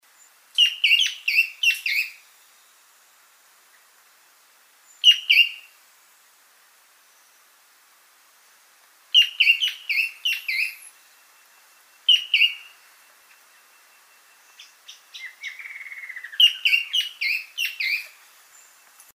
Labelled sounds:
Ferruginous Antbird (Drymophila ferruginea)
- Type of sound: song
- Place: Boa Nova wet forest, Bahia, Brazil
- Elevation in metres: 800
- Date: 2011-08-05